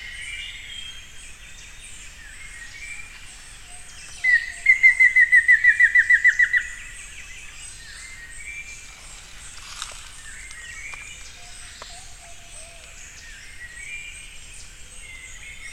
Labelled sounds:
Mayan Antthrush (Formicarius moniliger)
- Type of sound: song